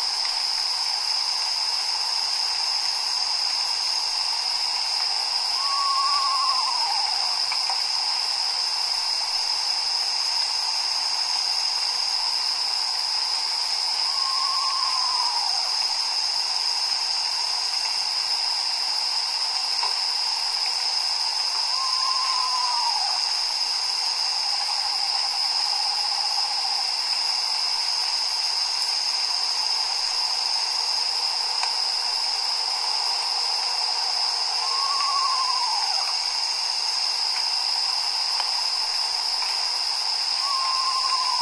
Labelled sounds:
Eastern Screech Owl (Megascops asio)
- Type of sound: song